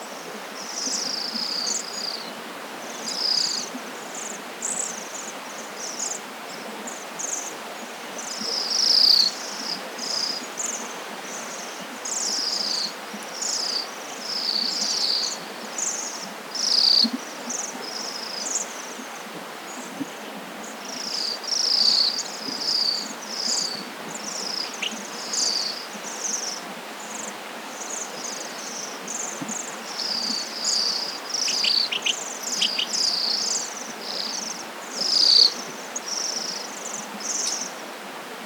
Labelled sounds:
Bohemian Waxwing (Bombycilla garrulus)
- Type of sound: song
- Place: Washington (near Waitsburg), Walla Walla County, Washington, United States
- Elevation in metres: 650
- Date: 2017-02-12 10:00